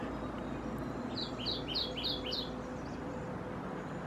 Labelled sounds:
Kentucky Warbler (Geothlypis formosa)
- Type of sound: song
- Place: San Francisco Peninsula (near Pacifica), San Mateo County, California, United States
- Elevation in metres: 10
- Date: 2020-05-12 10:00